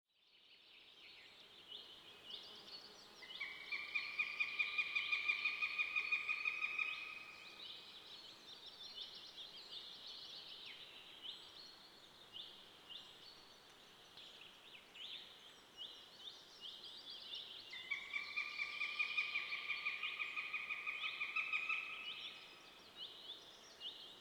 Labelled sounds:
Northern Goshawk (Accipiter gentilis)
- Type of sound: call
- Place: Sätra, Undenäs, Västergötland, Sweden
- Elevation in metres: 110
- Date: 2016-06-25 00:00
- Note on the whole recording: Recorded at nest with deployed microphone Telinga SSM. The recording was made at the same time with XC347579 - XC347584